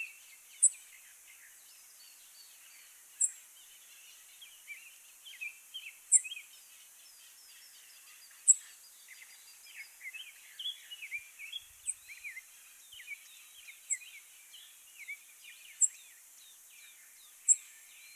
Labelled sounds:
Buff-bridled Inca Finch (Incaspiza laeta)